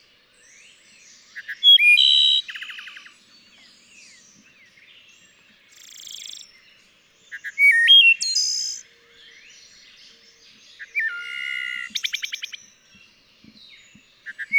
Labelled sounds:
Wood Thrush (Hylocichla mustelina)
- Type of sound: dawn song